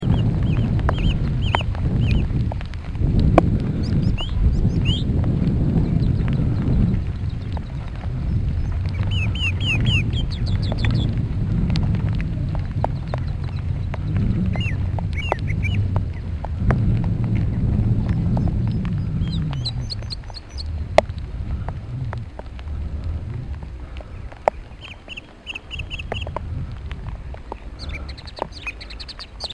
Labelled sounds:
Song Thrush (Turdus philomelos)
- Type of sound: call
- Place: Ireland (near Ballintoy), Moyle, Northern Ireland, United Kingdom
- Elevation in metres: 160
- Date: 2019-05-27 13:30
- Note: A bird calling from heathland close to sea cliffs. I thought it might be a Whitethroat. Rain can be heard hitting the camera